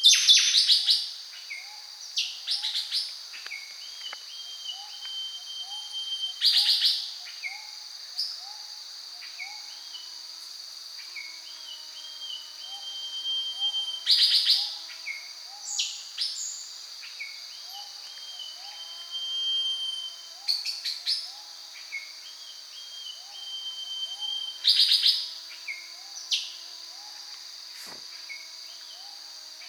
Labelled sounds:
Chestnut-backed Jewel-babbler (Ptilorrhoa castanonota)